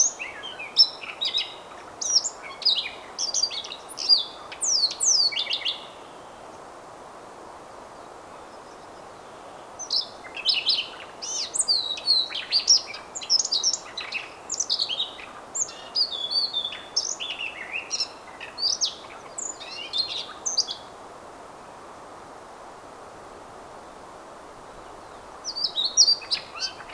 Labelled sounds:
Siberian Rubythroat (Calliope calliope)
- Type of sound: song